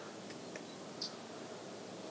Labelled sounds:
Yellowhammer (Emberiza citrinella)
- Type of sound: flight call
- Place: Knott End-on-Sea, Fylde, Lancashire, England, United Kingdom
- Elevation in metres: 0
- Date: 2018-05-23 07:01